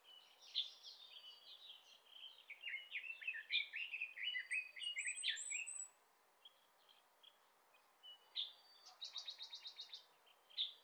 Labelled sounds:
Chestnut-crowned Warbler (Phylloscopus castaniceps)
- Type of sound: song